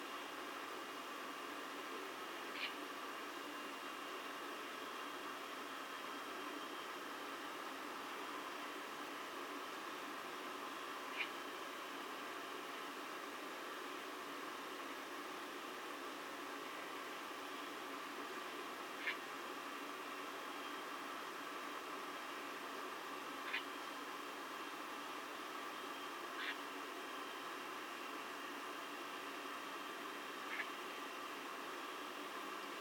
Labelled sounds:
Purple Heron (Ardea purpurea)
- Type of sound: nocturnal flight call
- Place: Casa Vilanova i la Geltrú, Catalunya, Spain
- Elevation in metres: 20
- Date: 2021-05-06 03:41
- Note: Recorded doing NocMig in the catalan coast. I really think this is a ardea purpurea